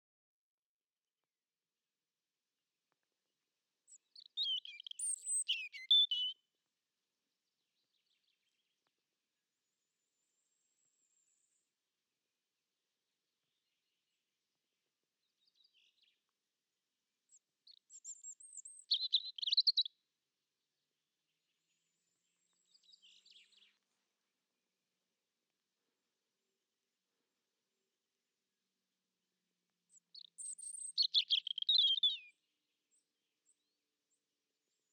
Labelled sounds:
European Robin (Erithacus rubecula)
- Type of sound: song
- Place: Lac Blanc 1200 (Col du Calvaire) (near Le Bonhomme), Haut-Rhin, Grand Est, France
- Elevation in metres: 1100
- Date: 2023-04-05 08:00